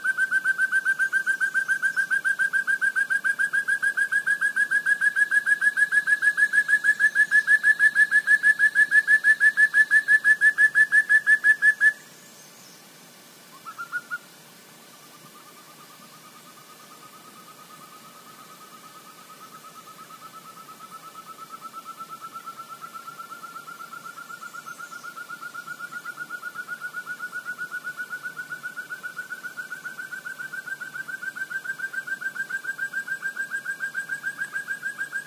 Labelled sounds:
Barred Antthrush (Chamaeza mollissima)
- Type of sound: song